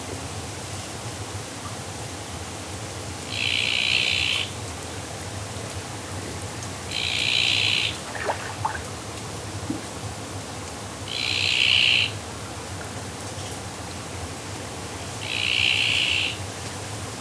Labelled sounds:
Iberian Magpie (Cyanopica cooki)
- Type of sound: call
- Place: Santa Maria, Tavira, Faro, Portugal
- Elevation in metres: 10
- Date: 2018-12-07 11:52